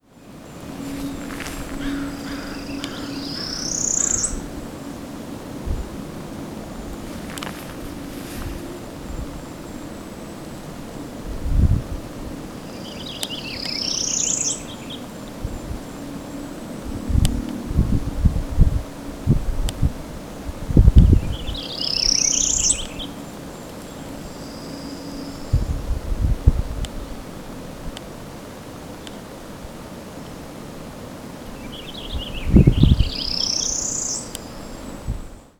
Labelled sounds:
Northern Parula (Setophaga americana)
- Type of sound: song
- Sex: male
- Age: adult
- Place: North Spit Trails, Coos Bay, Coos County, Oregon, United States
- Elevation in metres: 0
- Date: 2020-06-27 08:35
- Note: Recorded as video with Nikon D3400 DSLR camera. Converted to mp3 format and amplified with Audacity